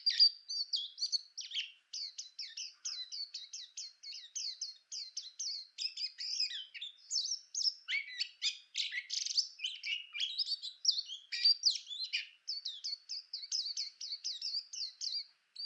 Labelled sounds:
Swinhoe's White-eye (Zosterops simplex)